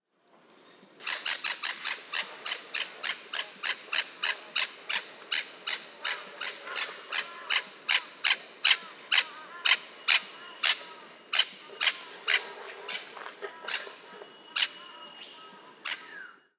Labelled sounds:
Red-capped Parrot (Purpureicephalus spurius)
- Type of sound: flight call
- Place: Congelin Dam, Dryandra Woodland, Western Australia, Australia
- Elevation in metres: 280
- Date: 2017-07-25 08:30